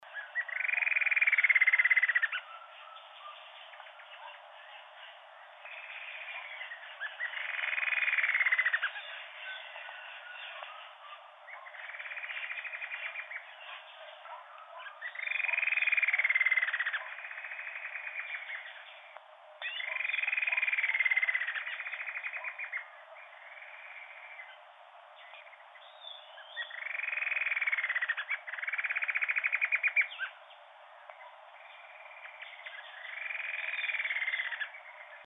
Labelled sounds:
Black-capped Antwren (Herpsilochmus atricapillus)
- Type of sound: song
- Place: Inhotim, Brumadinho, Minas Gerais State, Brazil
- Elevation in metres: 798
- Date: 2009-12-19 05:32